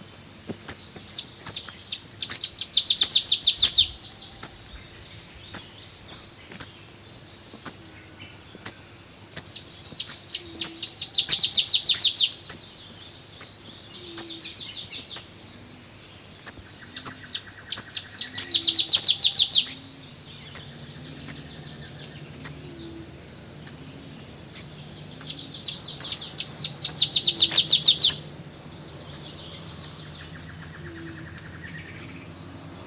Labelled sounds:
Piura Hemispingus (Sphenopsis piurae)
- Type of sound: dawn song